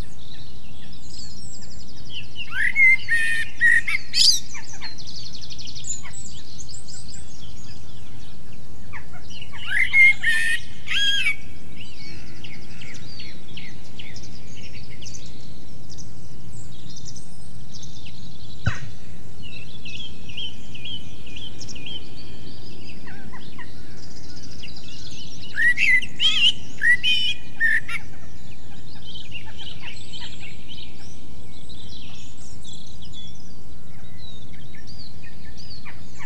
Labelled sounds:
Common Blackbird (Turdus merula)
- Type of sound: song